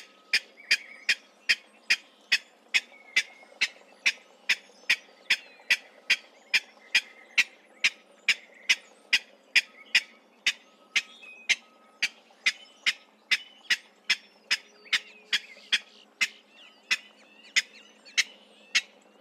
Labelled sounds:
King Rail (Rallus elegans)
- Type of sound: song